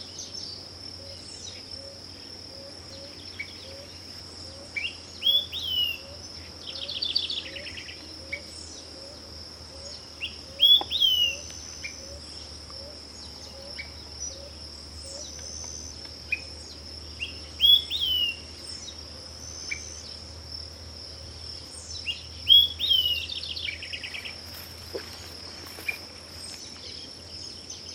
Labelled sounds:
Olive-sided Flycatcher (Contopus cooperi)
- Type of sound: song